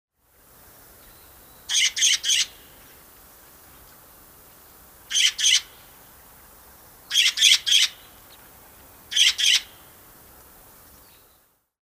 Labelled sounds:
Woodhouse's Scrub Jay (Aphelocoma woodhouseii)
- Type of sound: call
- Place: Canyon Estates Trailhead and Crest Trail (near Cedar Crest), Bernalillo County, New Mexico, United States
- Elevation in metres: 2000
- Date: 2017-02-14 10:11